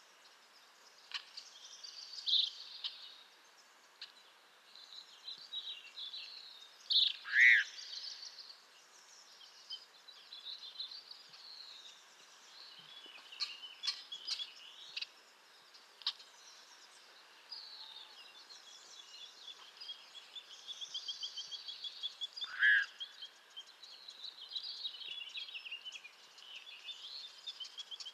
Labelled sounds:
Cassin's Kingbird (Tyrannus vociferans)
- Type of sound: call